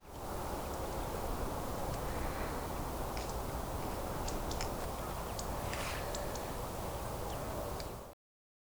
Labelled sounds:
Corn Bunting (Emberiza calandra)
- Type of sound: flight call
- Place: Schaijk, Landerd, North Brabant, Netherlands
- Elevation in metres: 20
- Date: 2023-10-25 09:43